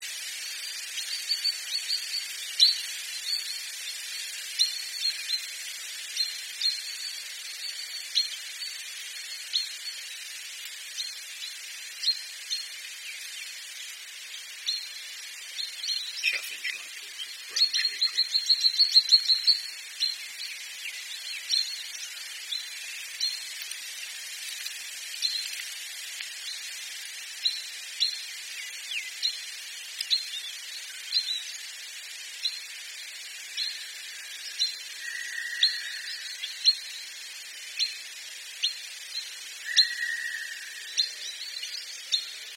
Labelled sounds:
Brown Treecreeper (Climacteris picumnus)
- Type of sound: call
- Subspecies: victoriae
- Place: Gulpa Island State Forest, NSW, Australia
- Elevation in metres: 100
- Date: 2015-10-14 11:21